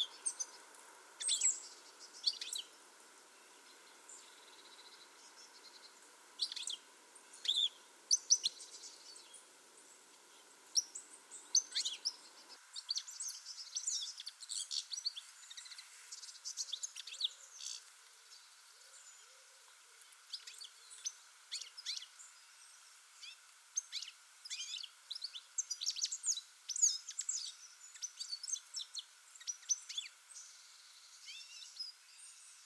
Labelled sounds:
European Goldfinch (Carduelis carduelis)